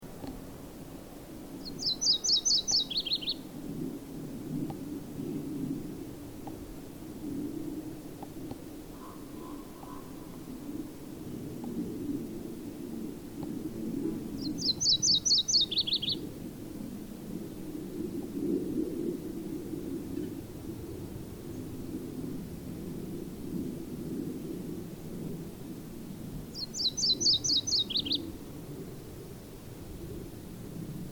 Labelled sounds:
Virginia's Warbler (Leiothlypis virginiae)
- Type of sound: song
- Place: Cibola National Forest (near Cedar Crest), Bernalillo County, New Mexico--Sulfur Canyon Picnic area, United States
- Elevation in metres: 2200
- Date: 2017-04-18 09:55
- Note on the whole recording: Foraging in scrubby clearing on top of low ridge, mainly in a Rocky Mt. Juniper about 8 to 12 ft off the ground. Recording trimmed and amplified